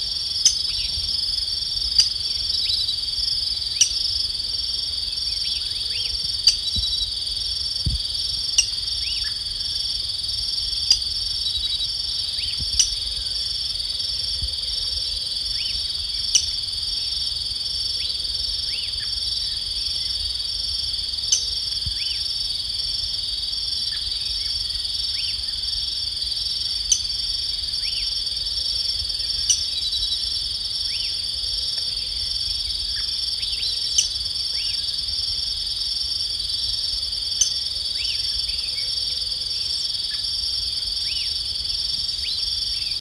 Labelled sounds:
Maranon Crescentchest (Melanopareia maranonica)
- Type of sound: call